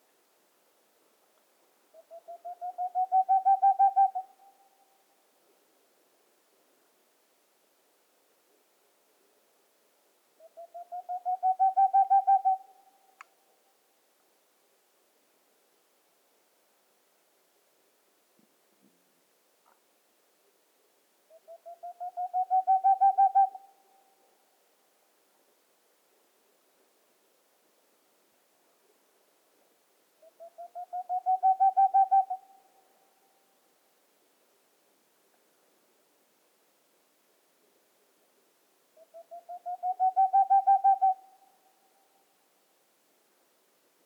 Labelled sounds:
Boreal Owl (Aegolius funereus)
- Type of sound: song